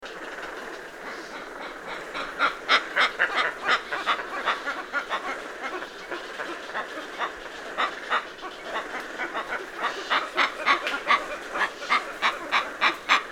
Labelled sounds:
Boat-billed Heron (Cochlearius cochlearius)
- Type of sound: call
- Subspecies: cochlearius
- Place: Cocococha, Explorer's Inn, Madre de Dios, Peru
- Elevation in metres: 150
- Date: 2011-04-10 11:10
- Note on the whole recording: calls from a few birds amidst a large Agami Heron colony